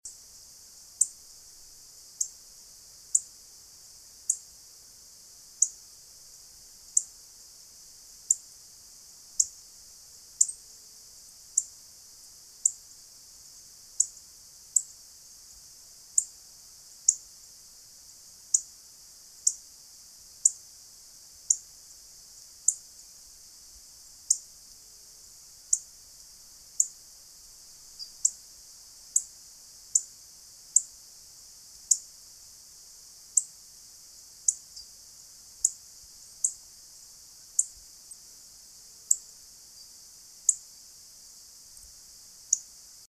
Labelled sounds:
Red Pileated Finch (Coryphospingus cucullatus)
- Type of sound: call
- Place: Rio Carreiro, Serafina Corrêa, Rio Grande do Sul, Brazil
- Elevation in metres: 450
- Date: 2009-09-15